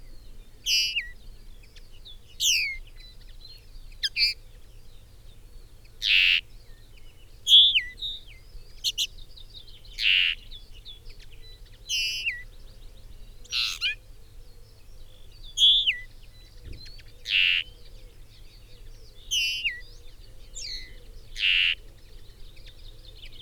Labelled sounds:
Common Linnet (Linaria cannabina)
- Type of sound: song